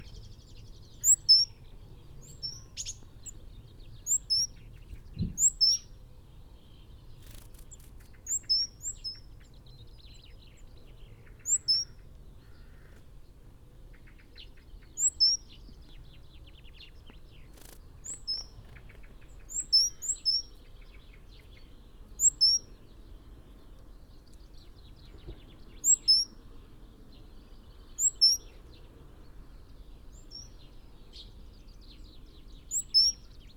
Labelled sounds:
Great Tit (Parus major)
- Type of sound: call
- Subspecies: newtoni
- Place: Ryedale District (near West Heslerton), North Yorkshire, England, United Kingdom
- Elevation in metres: 150
- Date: 2018-03-14 05:49